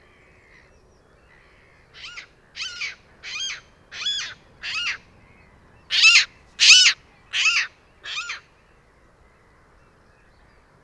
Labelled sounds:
Mediterranean Gull (Ichthyaetus melanocephalus)
- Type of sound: flight call
- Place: Tacumshin Lake (East End), County Wexford, Ireland
- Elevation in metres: 0
- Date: 2024-02-24 08:00